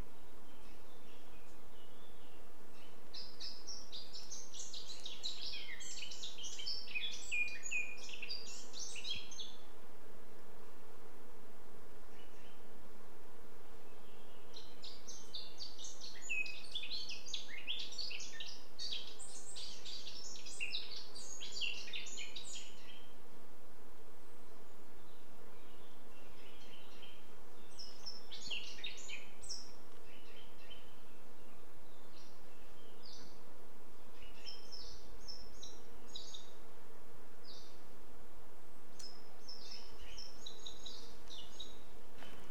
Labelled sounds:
Eurasian Blackcap (Sylvia atricapilla)
- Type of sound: song